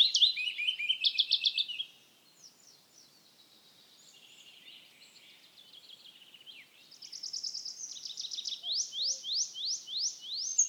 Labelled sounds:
Willow Warbler (Phylloscopus trochilus)
- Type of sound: song